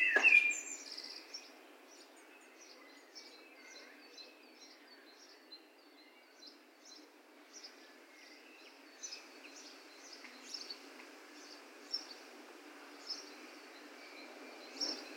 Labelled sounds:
House Sparrow (Passer domesticus)